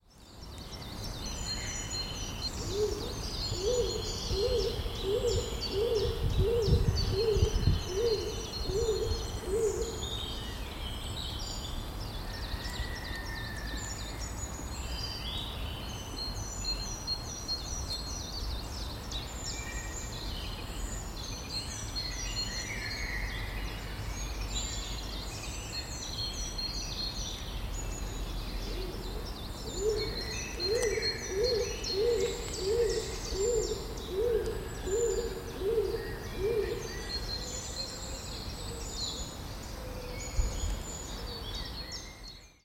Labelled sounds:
Stock Dove (Columba oenas)
- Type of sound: song
- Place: Berlin, Berlin, Germany
- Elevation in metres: 70
- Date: 2008-04-30 00:00